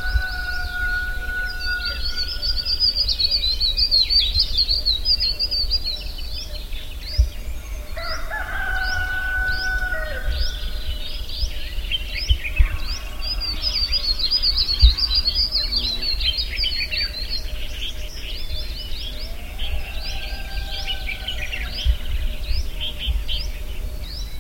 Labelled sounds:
Verditer Flycatcher (Eumyias thalassinus)
- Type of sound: song